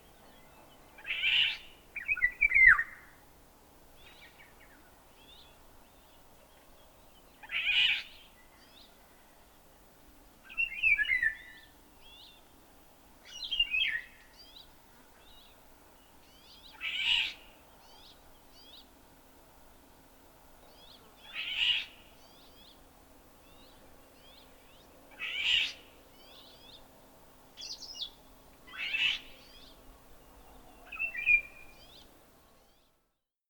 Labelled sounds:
Eurasian Golden Oriole (Oriolus oriolus)